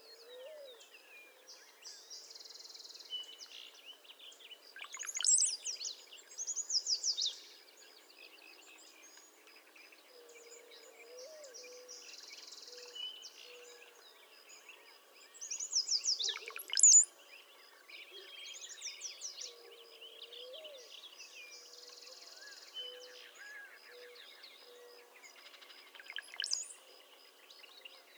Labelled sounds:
Brown-headed Cowbird (Molothrus ater)